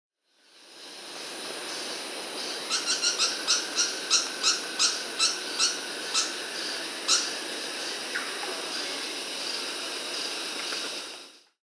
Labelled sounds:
White-throated Fantail (Rhipidura albicollis)
- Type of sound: call
- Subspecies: atrata
- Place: Fraser's Hill, Pahang, Malaysia
- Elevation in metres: 1200
- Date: 2019-09-15 08:00